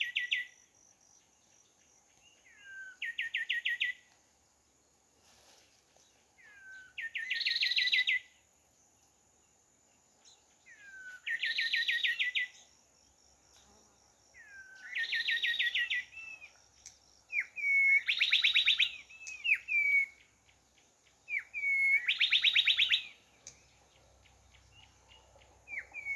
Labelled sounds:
Grey-capped Warbler (Eminia lepida)
- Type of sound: song